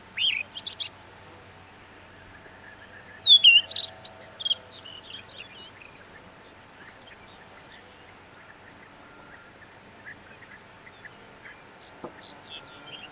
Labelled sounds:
Rufous-tailed Scrub Robin (Cercotrichas galactotes)
- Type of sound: song